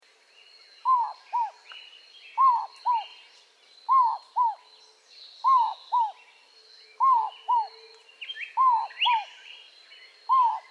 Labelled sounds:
Inca Dove (Columbina inca)
- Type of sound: song
- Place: Cañón Cieneguilla, Alamos, Sonora, MX, Mexico
- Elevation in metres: 400
- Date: 2019-07-25 05:49
- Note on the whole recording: singing from 10 m inside a TDF tree above a track; interval shortened at 0:24, after which, singing from 12 m up, an exposed perch on a dead limb over the track